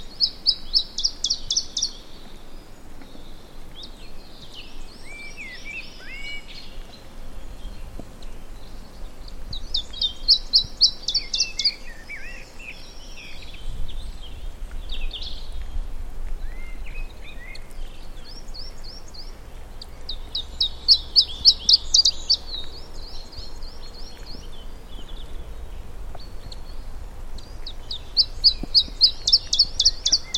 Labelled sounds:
Iberian Chiffchaff (Phylloscopus ibericus)
- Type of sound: subsong